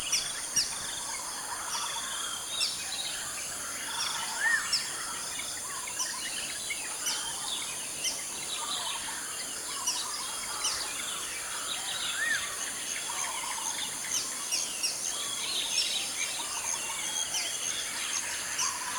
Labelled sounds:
Black-thighed Falconet (Microhierax fringillarius)
- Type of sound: call
- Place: Sumatra, Kabupaten Pelalawan, Riau, Indonesia
- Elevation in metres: 10
- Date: 2019-06-06 07:00
- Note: HPF -6dB applied Individual was calling from a exposed branch/perch